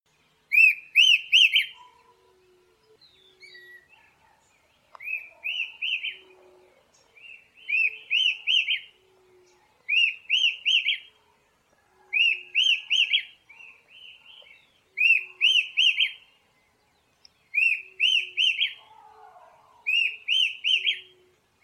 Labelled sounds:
Rufous-tailed Attila (Attila phoenicurus)
- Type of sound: song
- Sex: male
- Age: adult
- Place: Laurentino, Santa Catarina, Brazil
- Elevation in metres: 420
- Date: 2019-12-07 06:30